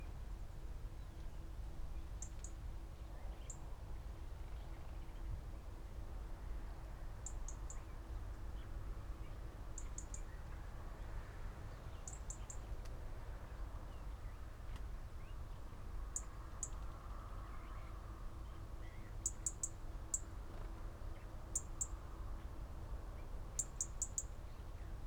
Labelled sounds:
European Robin (Erithacus rubecula)
- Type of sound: call
- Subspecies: melophilus
- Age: adult
- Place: Ryedale District (near Helperthorpe), North Yorkshire, England, United Kingdom
- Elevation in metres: 80
- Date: 2019-01-04 15:54
- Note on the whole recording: Robin call ... Purple Ps to LS14 ... not filtered ... background noise ... lavs clipped to sandwich box ... taken from extended recording